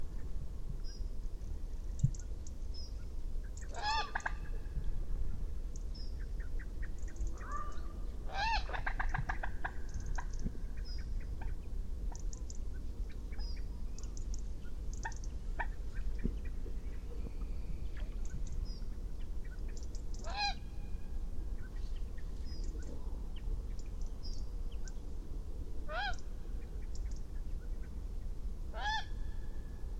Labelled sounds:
Common Moorhen (Gallinula chloropus)
- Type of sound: call
- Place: Longford, Longford, County Longford, Ireland
- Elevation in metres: 50
- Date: 2021-11-23 11:00